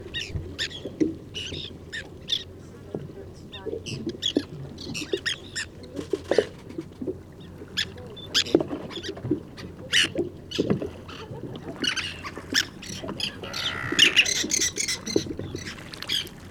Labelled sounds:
Black-naped Tern (Sterna sumatrana)
- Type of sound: call
- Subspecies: sumatrana
- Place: Near Crooked Island, northeastern waters, Hong Kong, China
- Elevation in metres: 0
- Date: 2021-08-24 07:00